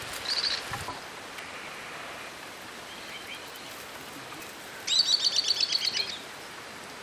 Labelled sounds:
Southern Beardless Tyrannulet (Camptostoma obsoletum)
- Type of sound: call, song
- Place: Parque Estadual Altamiro de Moura Pacheco, Goianápolis, Goiás, Brazil
- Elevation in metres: 800
- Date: 2022-08-06 7:56